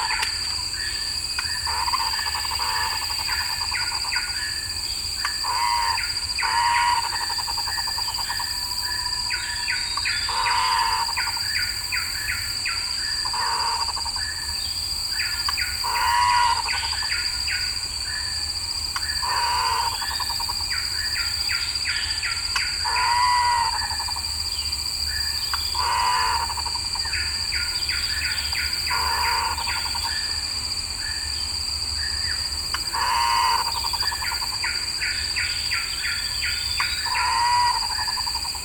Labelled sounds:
Mountain Peacock-Pheasant (Polyplectron inopinatum)
- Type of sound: call